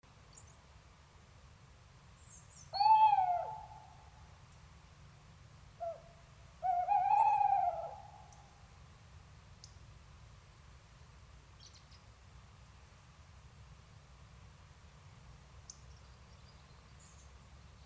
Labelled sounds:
Tawny Owl (Strix aluco)
- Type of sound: song
- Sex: male
- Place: Córdoba, Córdoba, Andalucía, Spain
- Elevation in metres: 550
- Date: 2019-11-01
- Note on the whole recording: Pareja territorial en un parque periurbano. En concreto habitan una zona poblada de altos pinos que crean un ambiente oscuro y umbrío